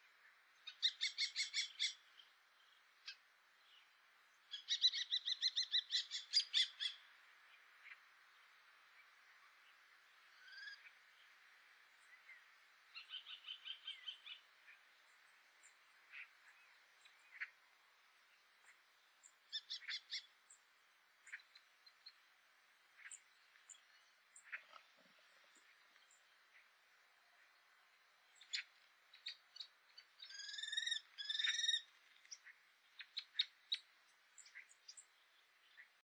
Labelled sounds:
Common Kestrel (Falco tinnunculus)